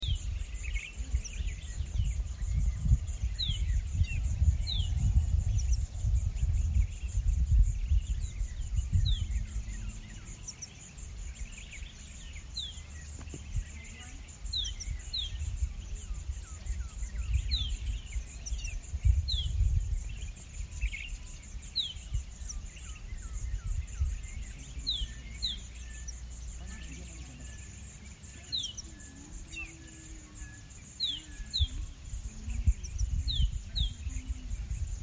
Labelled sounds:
Scarlet-chested Sunbird (Chalcomitra senegalensis)
- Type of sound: call
- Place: Kilifi County, Kenya
- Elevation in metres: 40
- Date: 2018-03-04 08:14
- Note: Bird was on a tree by the roadside in an area that is near the sisal plantation